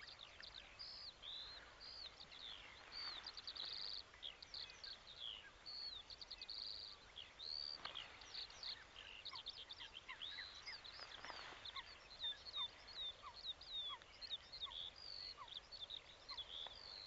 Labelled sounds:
Eurasian Coot (Fulica atra)
- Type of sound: call